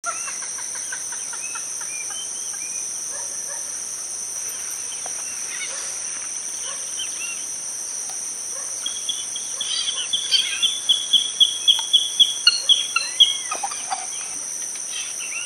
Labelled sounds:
Purple Gallinule (Porphyrio martinica)
- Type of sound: song
- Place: Santa Rita do Novo Destino, Goiás, Chácara Jayrson, Brazil
- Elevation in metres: 500
- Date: 2018-11-16 7:08